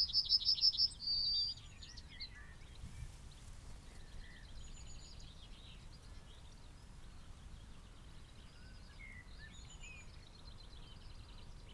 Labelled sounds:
Common Whitethroat (Curruca communis)
- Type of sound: song